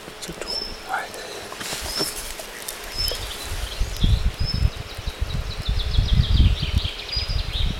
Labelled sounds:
Collared Flycatcher (Ficedula albicollis)
- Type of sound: call
- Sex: female
- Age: adult
- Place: Vigneulles-lès-Hattonchâtel, Meuse, Grand Est, France
- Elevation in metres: 300
- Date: 2022-05-15 12:00